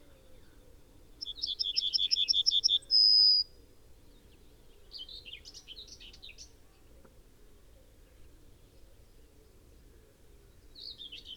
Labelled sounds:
Yellowhammer (Emberiza citrinella)
- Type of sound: song